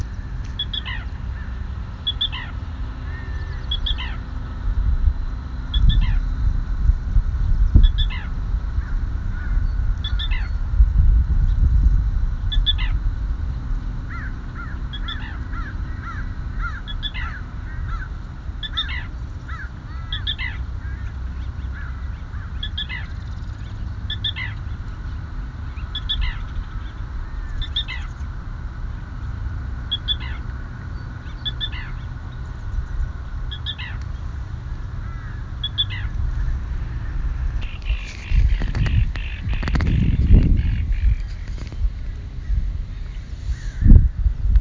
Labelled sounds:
Black Rail (Laterallus jamaicensis)
- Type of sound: alarm call, call
- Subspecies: coturniculus
- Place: California (near San Rafael), Marin County, California, United States
- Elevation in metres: 0
- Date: 2017-06-29 13:18
- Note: The bird was heard calling from the reeds in between Miller Creek channel and Pond 1 at Las Gallinas Sanitary Ponds. The bird called for approximately an hour before retreating farther back in the brush and reeds to the south of original location. At the end of the recording an agitated or alarm call can be heard. I was not able to see the bird although it was calling only 20 feet or so from my location on the footpath